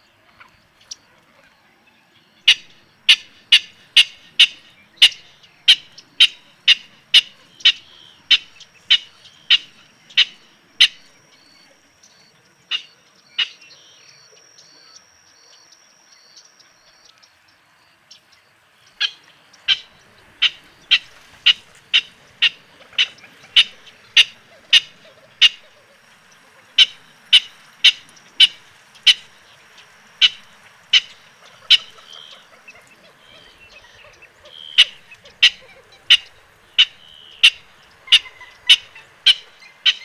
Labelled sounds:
King Rail (Rallus elegans)
- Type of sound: call